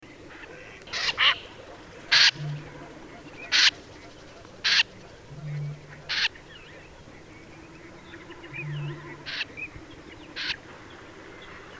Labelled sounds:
Common Snipe (Gallinago gallinago)
- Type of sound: call
- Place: Ryholm, Västergötland, Sweden
- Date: 2010-04-24 21:24